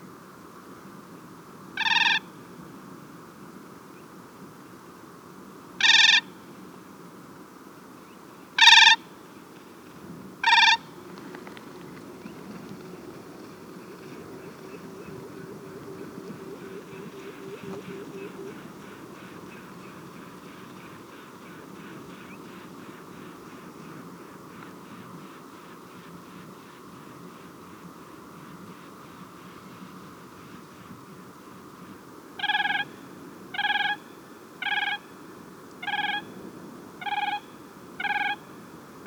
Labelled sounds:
Siberian Crane (Leucogeranus leucogeranus)
- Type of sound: call
- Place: Allaikhovsky District, Sakha Republic, Russian Federation
- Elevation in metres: 10
- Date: 2017-07-08 19:30
- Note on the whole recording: High pass filter (400Hz, 6dB)